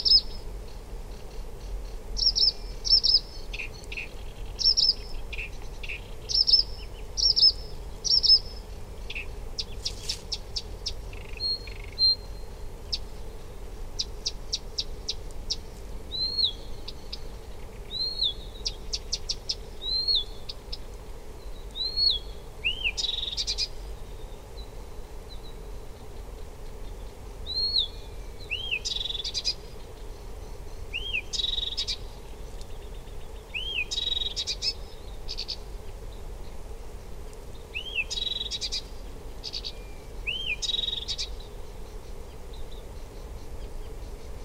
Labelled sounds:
Blyth's Reed Warbler (Acrocephalus dumetorum)